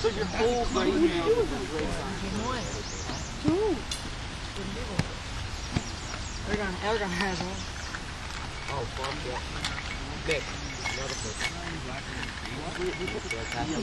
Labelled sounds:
American Redstart (Setophaga ruticilla)
- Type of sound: song